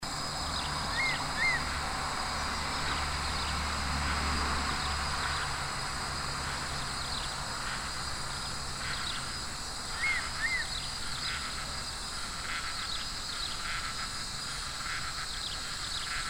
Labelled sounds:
Crested Serpent Eagle (Spilornis cheela)
- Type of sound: call
- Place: Rafflesia Information Centre, Crocker Range, Sabah, Borneo, Malaysia
- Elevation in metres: 1400
- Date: 2009-03-18 09:05
- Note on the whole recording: Big clearing next to road, about 750 meter past the Rafflesia Information Centre. Single bird rising up on thermals during sunny weather. Later joined by a second individual (not on this recording)